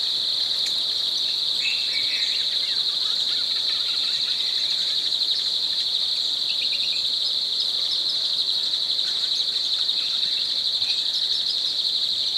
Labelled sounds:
Tanzanian Illadopsis (Illadopsis distans)